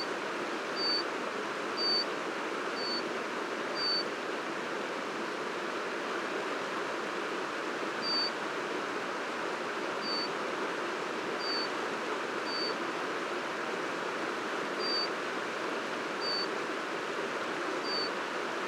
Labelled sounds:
Plumbeous Water Redstart (Phoenicurus fuliginosus)
- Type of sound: call